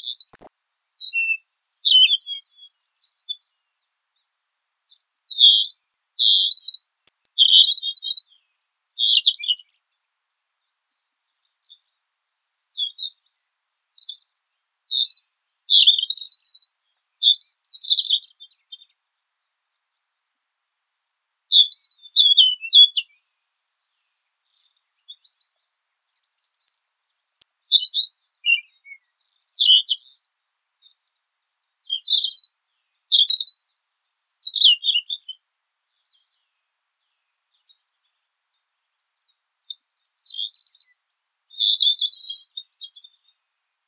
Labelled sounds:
European Robin (Erithacus rubecula)
- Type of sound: song